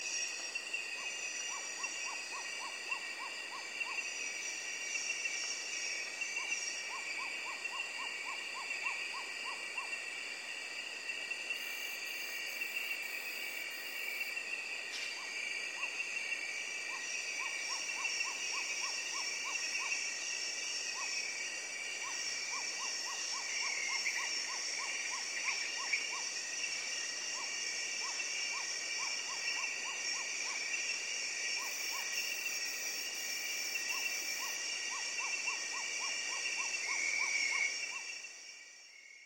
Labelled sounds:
Bates's Nightjar (Caprimulgus batesi)
- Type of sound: song
- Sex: male
- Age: adult
- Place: Mikongo, Lope, Ogooué-Ivindo, Gabon
- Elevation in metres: 420
- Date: 2022-10-27 18:30